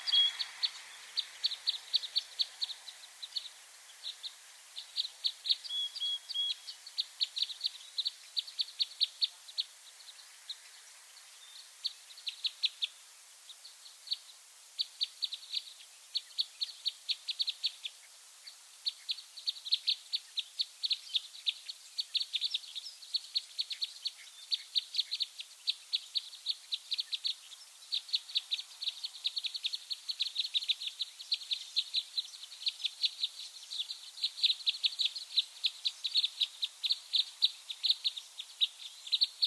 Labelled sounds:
Red Crossbill (Loxia curvirostra)